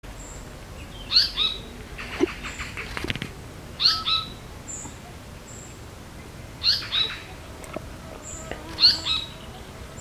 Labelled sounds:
Amur Paradise Flycatcher (Terpsiphone incei)
- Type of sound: call
- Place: Vadimovka, Chernigovskiy rayon, Primorskiy kray, Russian Federation
- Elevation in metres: 70
- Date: 2016-06-24 08:30